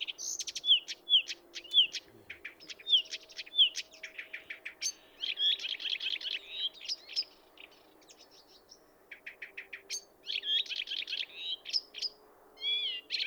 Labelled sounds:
Blyth's Reed Warbler (Acrocephalus dumetorum)
- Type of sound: song